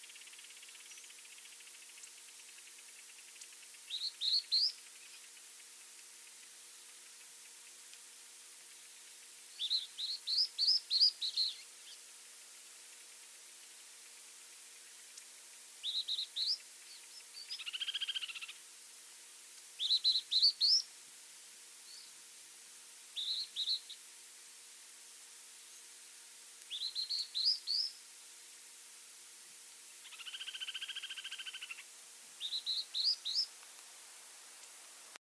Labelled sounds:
Masked Gnatcatcher (Polioptila dumicola)
- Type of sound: song
- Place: Agua Blanca, Santa Cruz, Bolivia
- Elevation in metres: 500
- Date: 2001-09-25 12:00